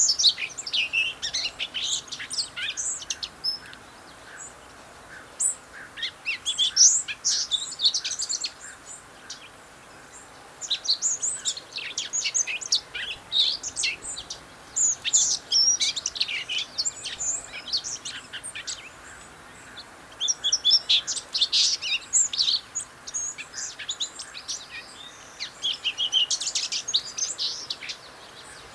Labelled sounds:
Song Sparrow (Melospiza melodia)
- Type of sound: song